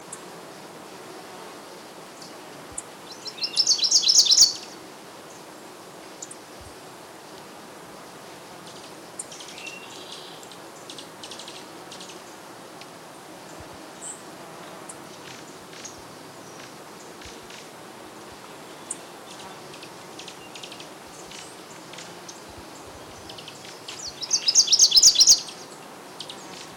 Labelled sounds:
Slate-throated Whitestart (Myioborus miniatus)
- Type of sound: song
- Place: Floripondio road, Volcan de Nieve, Jalisco 2400 -, Mexico
- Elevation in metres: 2600
- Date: 2002-03-25 11:00